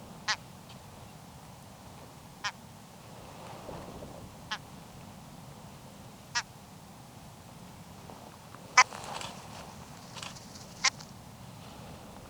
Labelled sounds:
Great Skua (Stercorarius skua)
- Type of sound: flight call
- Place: Eastern Region, Iceland
- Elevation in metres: 10
- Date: 2018-08-02 20:00